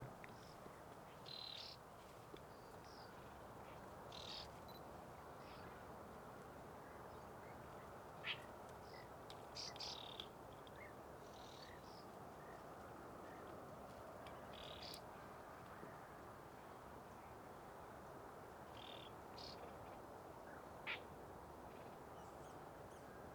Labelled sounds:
Delicate Prinia (Prinia lepida)
- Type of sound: call
- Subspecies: lepida
- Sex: male
- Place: Al Jubail, Jubail, Eastern Province, Saudi Arabia
- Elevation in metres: 0
- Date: 2021-11-19 07:30